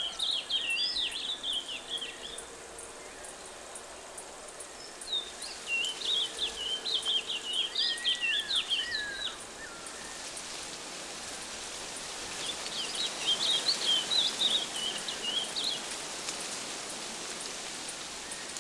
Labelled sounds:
Giant Coua (Coua gigas)
- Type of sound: song